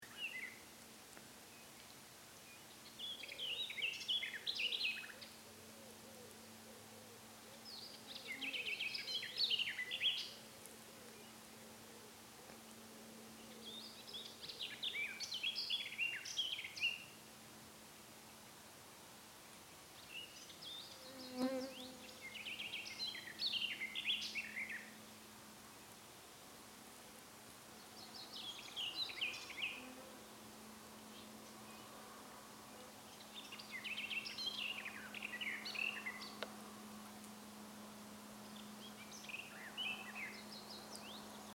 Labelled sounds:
Barred Warbler (Curruca nisoria)
- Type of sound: song
- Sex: male
- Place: Tähtvere Parish, Tartu County, Estonia
- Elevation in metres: 30
- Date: 2014-06-25 21:30